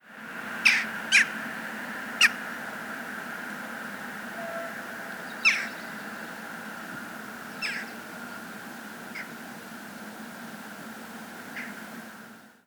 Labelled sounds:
Western Jackdaw (Coloeus monedula)
- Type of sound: flight call
- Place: Tychy Hetmańska (near Tychy), Tychy, śląskie, Poland
- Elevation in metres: 260
- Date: 2019-05-21 06:25
- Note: Urban area, high pass filter 1000 Hz, 12 dB, ZOOM H1